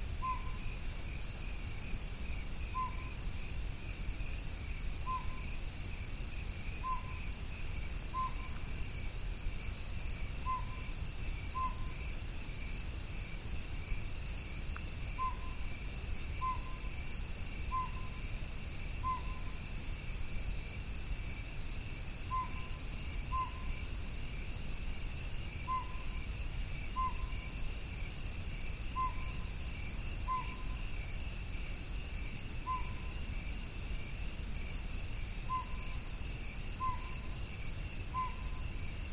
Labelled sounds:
Northern Pygmy Owl (Glaucidium californicum)
- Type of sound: call